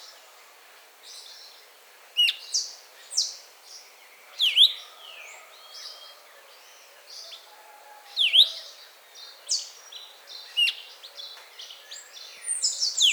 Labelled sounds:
Thick-billed Euphonia (Euphonia laniirostris)
- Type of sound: call